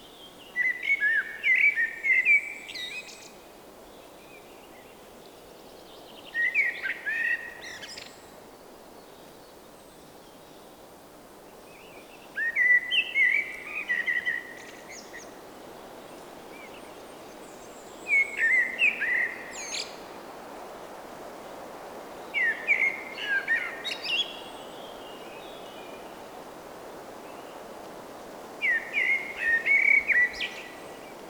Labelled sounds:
Common Blackbird (Turdus merula)
- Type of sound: song